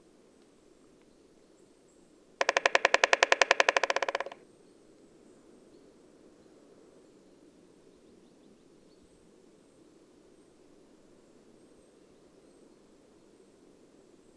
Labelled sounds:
Eurasian Three-toed Woodpecker (Picoides tridactylus)
- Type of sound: drumming